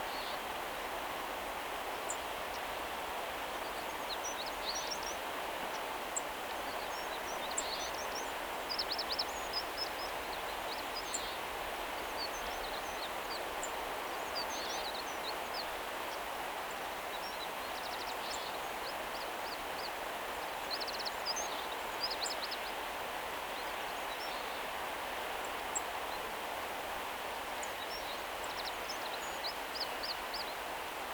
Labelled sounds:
Brambling (Fringilla montifringilla)
- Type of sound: call
- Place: Armorique Natural Regional Park (near Ouessant), Finistère, Bretagne, France
- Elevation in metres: 30
- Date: 2021-11-11 08:00